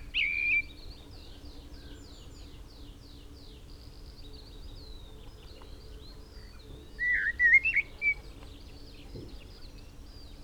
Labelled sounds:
Common Blackbird (Turdus merula)
- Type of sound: song